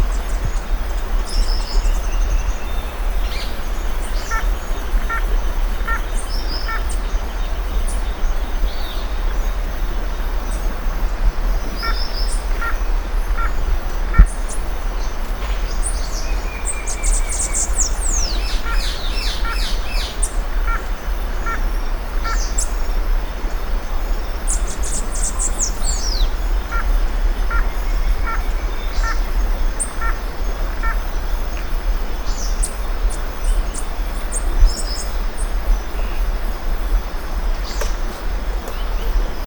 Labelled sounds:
Rio de Janeiro Antbird (Cercomacra brasiliana)
- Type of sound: song